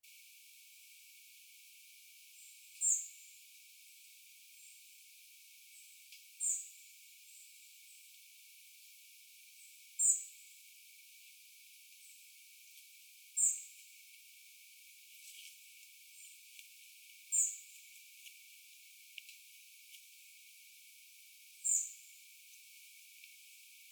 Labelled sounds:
Spotted Flycatcher (Muscicapa striata)
- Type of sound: call
- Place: Cheboksary, gorod Cheboksary, Chuvashia, Russian Federation
- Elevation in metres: 170
- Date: 2016-08-01 10:00